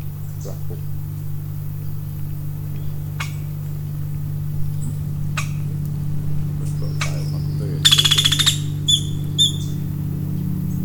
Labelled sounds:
Great-tailed Grackle (Quiscalus mexicanus)